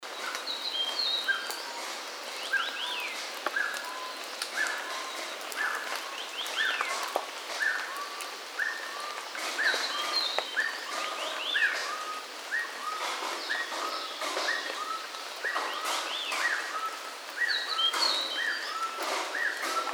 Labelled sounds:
Taiwan Partridge (Arborophila crudigularis)
- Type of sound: call
- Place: Aowanda, Nantou County, Taiwan
- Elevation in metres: 1300
- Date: 2014-05-01 05:30